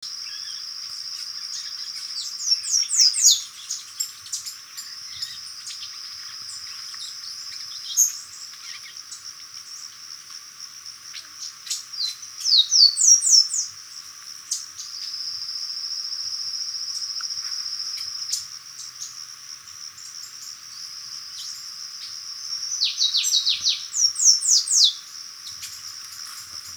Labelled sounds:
Golden-crowned Warbler (Basileuterus culicivorus)
- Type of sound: call, song
- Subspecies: auricapilla
- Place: Darcinópolis, Darcinópolis, Tocantins, Brazil
- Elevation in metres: 300
- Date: 2019-02-18 05:30
- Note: FCF 2641